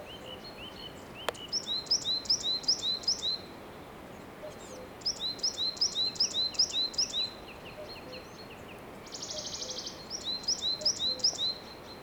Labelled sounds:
Coal Tit (Periparus ater)
- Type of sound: song
- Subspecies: ater
- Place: Mercantour National Park (near Tende), Alpes-Maritimes, Provence-Alpes-Côte d'Azur, France
- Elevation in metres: 1600
- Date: 2013-04-25 09:00
- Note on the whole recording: Audacity: High Pass Filter (200 hz), Amplification (7dB). Recording Tool: Zoom H2